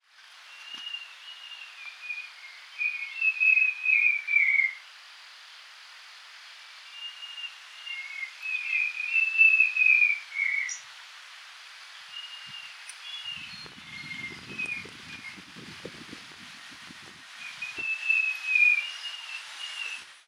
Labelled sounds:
Spectacled Barwing (Actinodura ramsayi)
- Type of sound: song
- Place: Phou Sam Soum (NE slope), Xiangkhouang, Laos
- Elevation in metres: 1900
- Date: 2022-04-09 08:30
- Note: Min. 2 birds singing